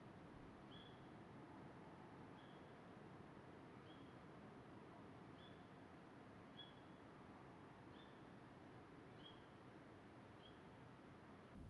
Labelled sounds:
Tawny Owl (Strix aluco)
- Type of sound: call
- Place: Trédrez-Locquémeau, Côtes-d'Armor, Bretagne, France
- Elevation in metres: 10
- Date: 2019-04-26 01:30